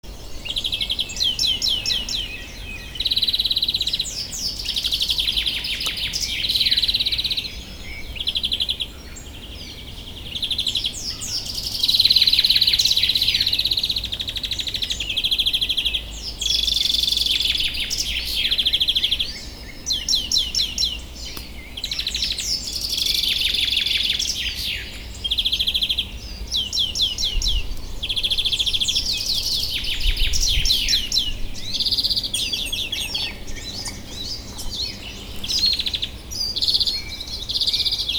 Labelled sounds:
European Greenfinch (Chloris chloris)
- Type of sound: call, song
- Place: Bavlinskiy rayon, Respublika Tatarstan, Russian Federation
- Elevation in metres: 240
- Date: 2016-05-03 03:30